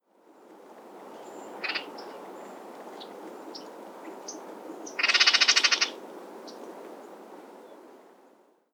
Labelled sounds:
Streak-backed Oriole (Icterus pustulatus)
- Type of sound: call
- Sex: male
- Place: Los Osos, Montana de Oro Campground, San Luis Obispo County, California, United States
- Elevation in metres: 20
- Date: 2020-11-14 12:22
- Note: Bird seen on this outing, but not seen while vocalizing. (Sennheiser ME62 omni mic, 24 inch Roché parabola, Marantz PMD 661)